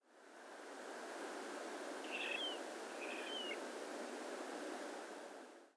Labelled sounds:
Water Rail (Rallus aquaticus)
- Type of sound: flight call, nocturnal flight call
- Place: Tychy Hetmańska (near Tychy), Tychy, śląskie, Poland
- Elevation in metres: 260
- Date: 2020-04-05 21:33